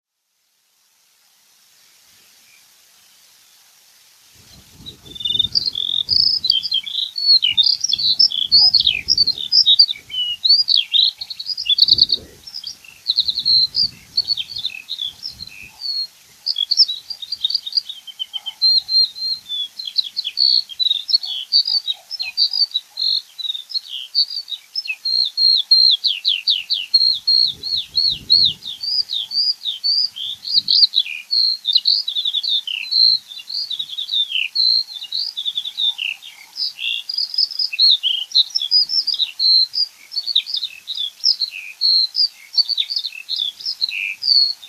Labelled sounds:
Eurasian Skylark (Alauda arvensis)
- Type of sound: song
- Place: Orela, Strelcha, Pazardzhik Province, Bulgaria
- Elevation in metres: 500
- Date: 2016-03-29 18:18